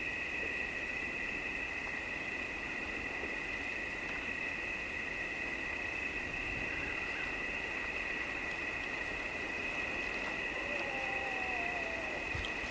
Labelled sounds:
Fea's Petrel (Pterodroma feae)